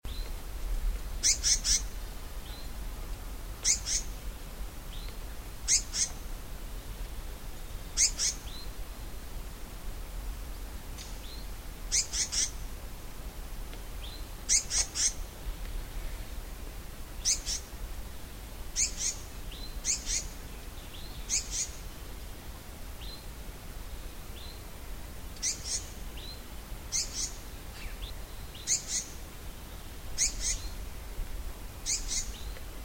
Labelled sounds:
Blue-mantled Crested Flycatcher (Trochocercus cyanomelas)
- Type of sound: call
- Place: Port Alfred, Western District, Eastern Cape, South Africa
- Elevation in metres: 120
- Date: 2016-06-10 08:00